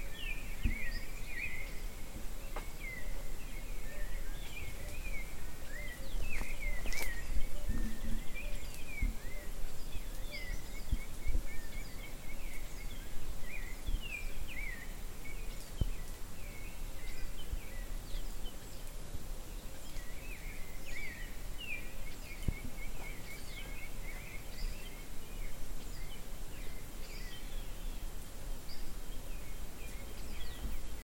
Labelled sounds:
Clay-colored Thrush (Turdus grayi)
- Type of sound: song